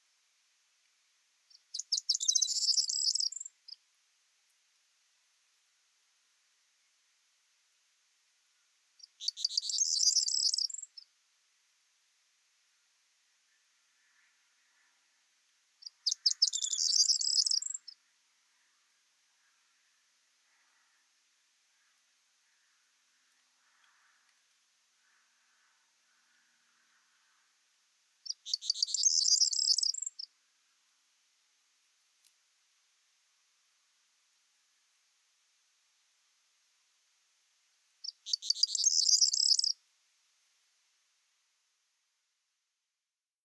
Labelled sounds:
Corn Bunting (Emberiza calandra)
- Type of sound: song